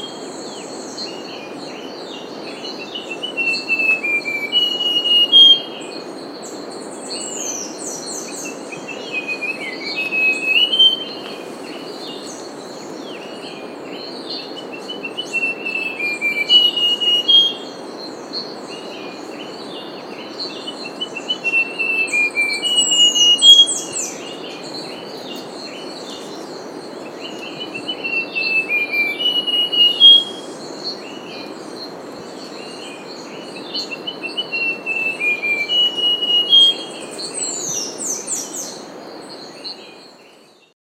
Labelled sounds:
Russet-crowned Warbler (Myiothlypis coronata)
- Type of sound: song